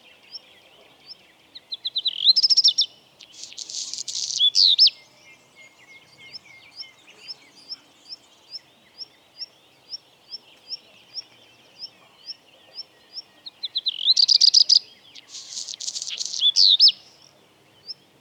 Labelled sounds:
Black Redstart (Phoenicurus ochruros)
- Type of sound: song